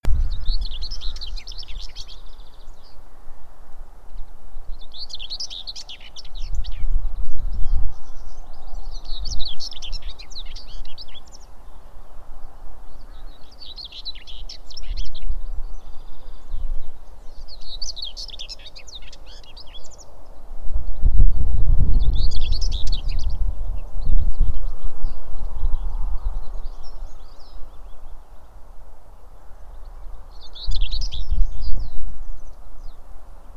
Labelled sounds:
Common Whitethroat (Curruca communis)
- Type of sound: song
- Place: Great Britain (near South Anston), South Yorkshire, England, United Kingdom
- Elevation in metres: 80
- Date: 2020-04-26 08:30